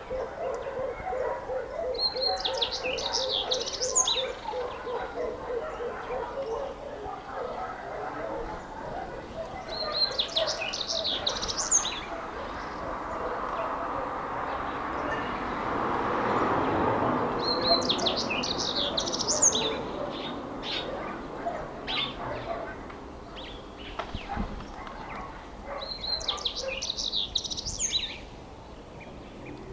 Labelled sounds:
Yellow Canary (Crithagra flaviventris)
- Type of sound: song